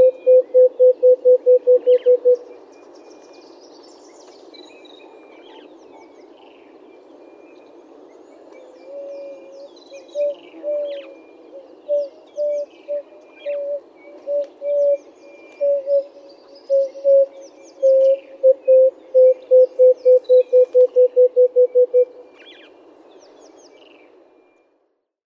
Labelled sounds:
Emerald-spotted Wood Dove (Turtur chalcospilos)
- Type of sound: song